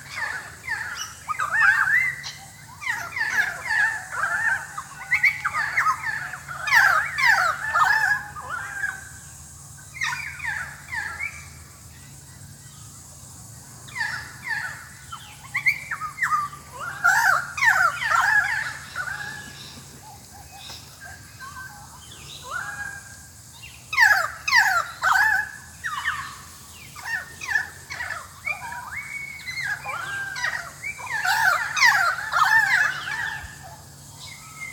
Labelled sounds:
Pied Currawong (Strepera graculina)
- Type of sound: song